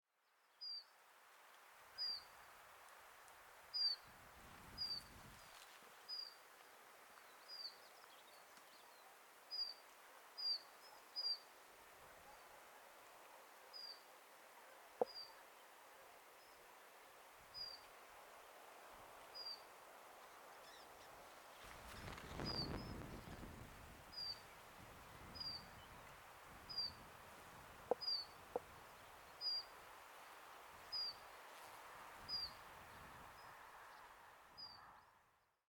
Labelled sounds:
Mountain Chiffchaff (Phylloscopus sindianus)
- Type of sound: call
- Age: adult
- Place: Stepantsminda - south east side, Georgia
- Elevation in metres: 1800
- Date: 2022-05-03 13:30
- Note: Calls of bird singing; same individual as that singing in XC734552. High pass filter (1000Hz, 12db) applied